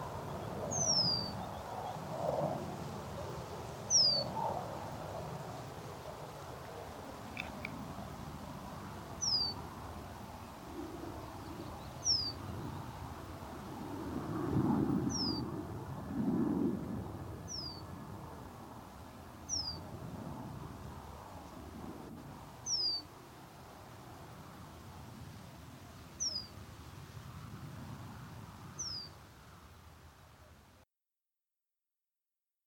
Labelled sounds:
Eurasian Penduline Tit (Remiz pendulinus)
- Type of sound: call